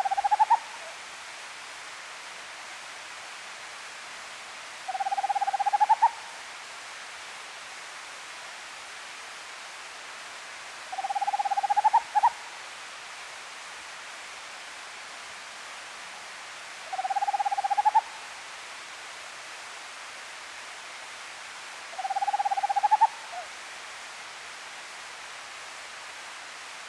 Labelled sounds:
Tropical Screech Owl (Megascops choliba)
- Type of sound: song